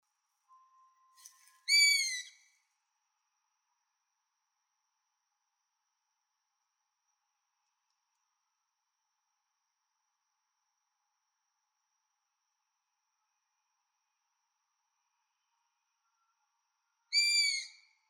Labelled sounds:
Striped Owl (Asio clamator)
- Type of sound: call
- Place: Heredia, Heredia, Heredia Province, Costa Rica
- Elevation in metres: 1100
- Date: 2014-03-21 06:30